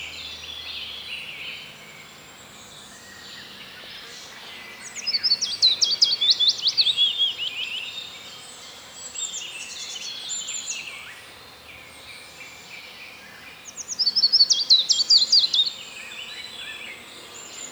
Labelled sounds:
Willow Warbler (Phylloscopus trochilus)
- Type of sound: song